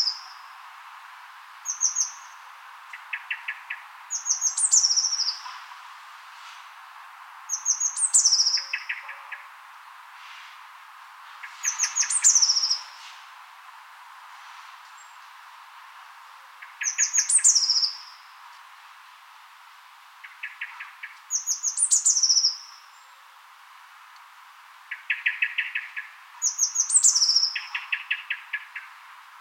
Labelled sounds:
Eurasian Blue Tit (Cyanistes caeruleus)
- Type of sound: call